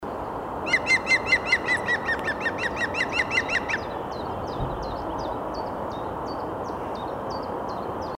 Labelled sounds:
European Green Woodpecker (Picus viridis)
- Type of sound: call
- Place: West Thurrock Marshes, Thurrock, England, United Kingdom
- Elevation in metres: 0
- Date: 2014-05-17 08:30